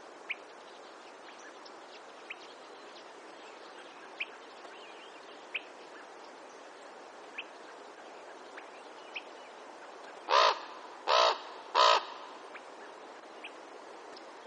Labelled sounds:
Northern Raven (Corvus corax)
- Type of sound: call